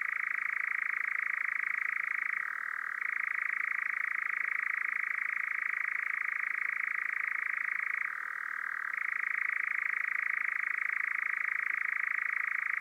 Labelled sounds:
European Nightjar (Caprimulgus europaeus)
- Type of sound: song